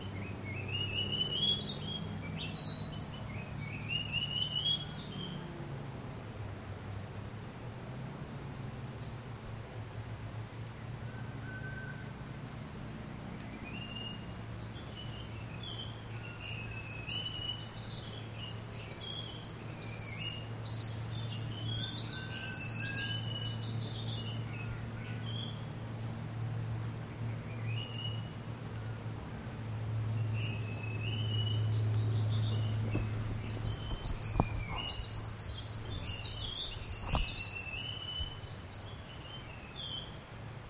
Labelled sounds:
Russet-crowned Warbler (Myiothlypis coronata)
- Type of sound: song